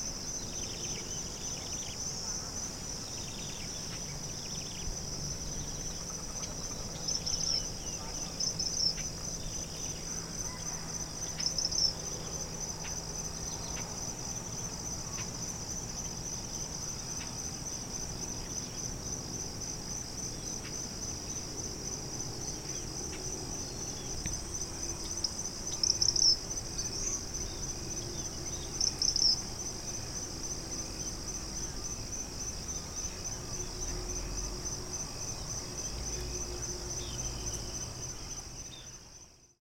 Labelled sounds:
Spotted Bush Warbler (Locustella thoracica)
- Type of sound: song